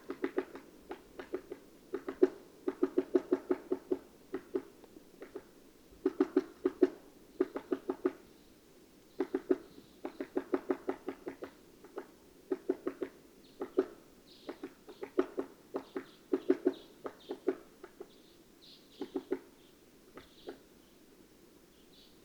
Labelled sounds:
Eurasian Three-toed Woodpecker (Picoides tridactylus)
- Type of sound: drumming